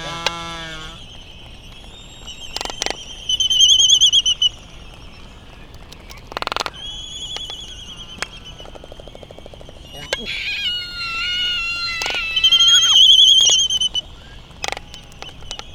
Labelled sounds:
Laysan Albatross (Phoebastria immutabilis)